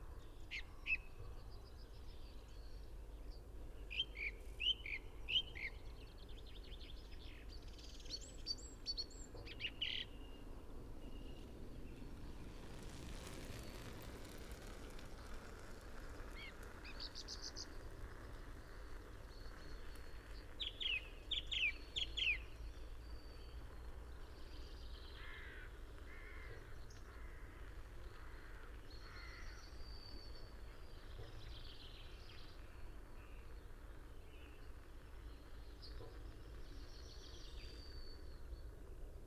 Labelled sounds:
Song Thrush (Turdus philomelos)
- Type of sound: song